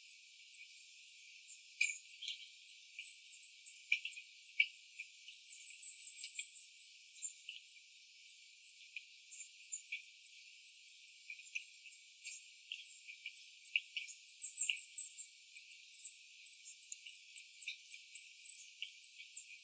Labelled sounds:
Goldcrest (Regulus regulus)
- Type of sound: call